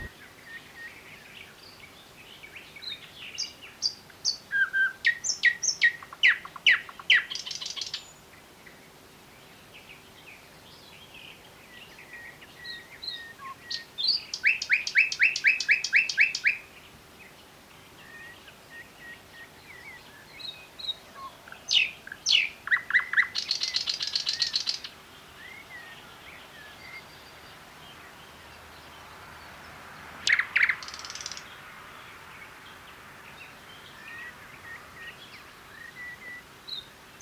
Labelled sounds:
Thrush Nightingale (Luscinia luscinia)
- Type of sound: song
- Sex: male
- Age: adult
- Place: Amsterdam, Amsterdam, Noord-Holland, Netherlands
- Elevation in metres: 0
- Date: 1993-05-23 09:00